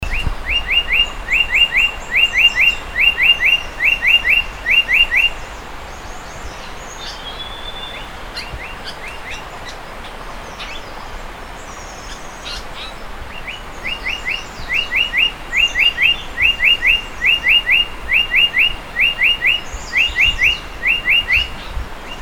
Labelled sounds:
Blyth's Paradise Flycatcher (Terpsiphone affinis)
- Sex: male
- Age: adult
- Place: Tingtibi, Zhemgang, Bhutan
- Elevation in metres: 550
- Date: 2019-03-11 06:30
- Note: A single bird seen active in the bamboo forest of Tingtibi, Bhutan